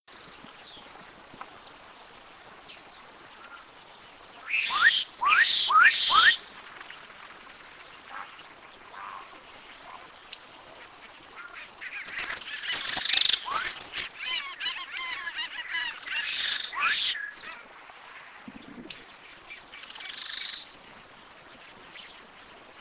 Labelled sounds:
Black-capped Donacobius (Donacobius atricapilla)
- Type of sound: call
- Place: Los Llanos, Apure, Venezuela
- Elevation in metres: 90
- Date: 2006-06-18 00:00